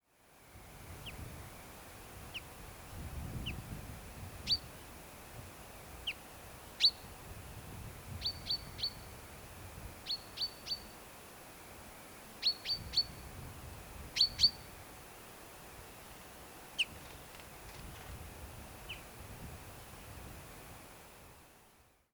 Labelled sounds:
Common Chaffinch (Fringilla coelebs)
- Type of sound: call, flight call
- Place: Schlappinerjoch, Gargellen, Bez. Bludenz, Vorarlberg, Austria
- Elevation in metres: 2200
- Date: 2021-10-25 09:20